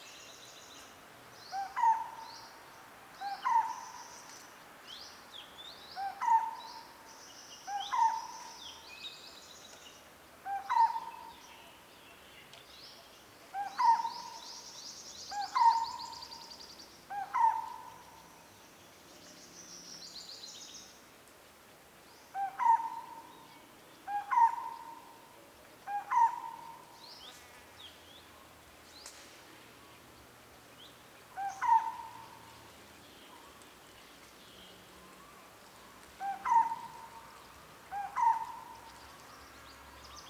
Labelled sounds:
Lineated Barbet (Psilopogon lineatus)
- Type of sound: song
- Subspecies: hodgsoni
- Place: Chiang Dao, uphill E from paddies, Thailand
- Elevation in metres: 440
- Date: 2016-02-27 14:31